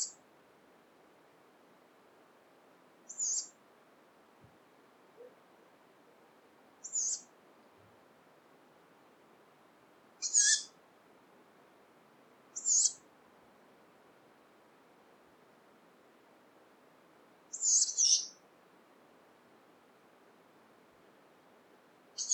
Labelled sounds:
Tawny Owl (Strix aluco)
- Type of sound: begging call